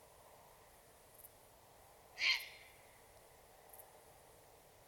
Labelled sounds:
Grey Heron (Ardea cinerea)
- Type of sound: nocturnal flight call
- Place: Saint-Pavace, Sarthe, Pays de la Loire, France
- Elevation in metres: 50
- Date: 2020-08-25 23:30